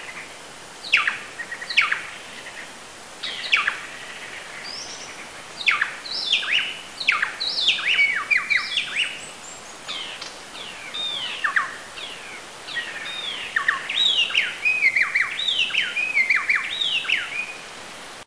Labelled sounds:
Moustached Wren (Pheugopedius genibarbis)
- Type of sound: song